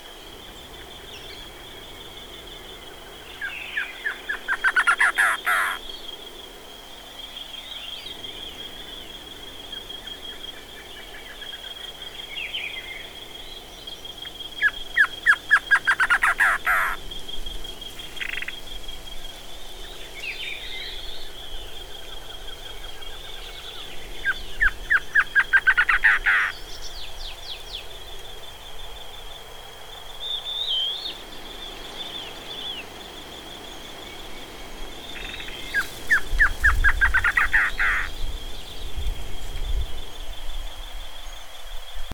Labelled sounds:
Silvery-cheeked Antshrike (Sakesphorus cristatus)
- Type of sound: song